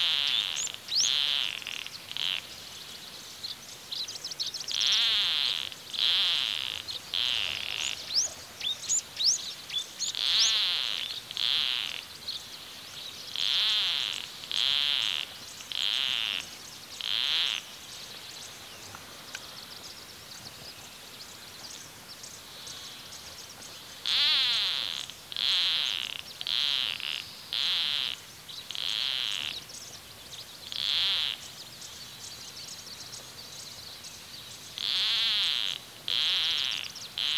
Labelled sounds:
White-tipped Plantcutter (Phytotoma rutila)
- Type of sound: song